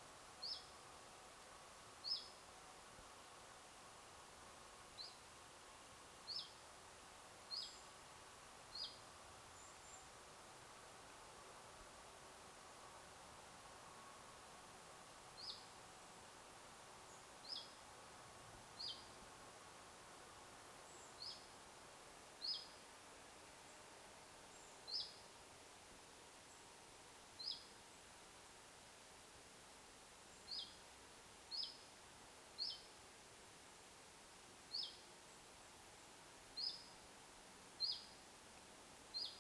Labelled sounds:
Common Chiffchaff (Phylloscopus collybita)
- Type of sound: call